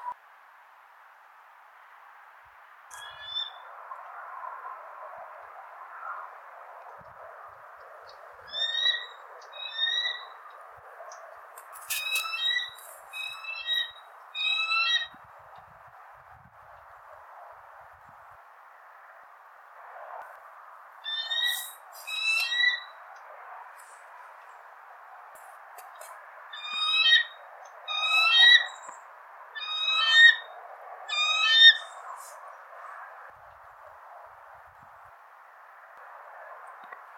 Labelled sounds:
Bald Eagle (Haliaeetus leucocephalus)
- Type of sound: call